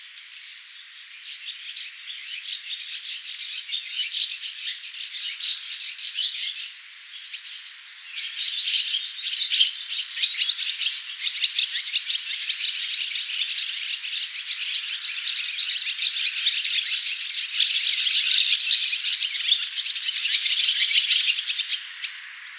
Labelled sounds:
Barn Swallow (Hirundo rustica)
- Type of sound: song
- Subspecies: tytleri
- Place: Baikal Ringing Station, Tankhoy, Irkutsk, Russian Federation
- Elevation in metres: 440
- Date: 2018-06-06 20:02